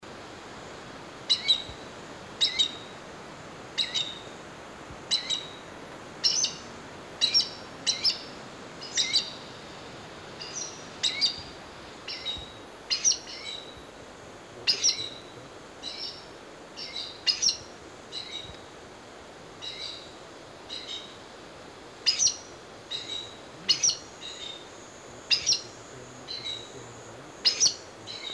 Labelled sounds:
Pale-mandibled Aracari (Pteroglossus erythropygius)
- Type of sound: call
- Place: Pichincha: Río Guaycuyacu, Ecuador
- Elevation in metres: 515
- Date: 2004-02-24 11:00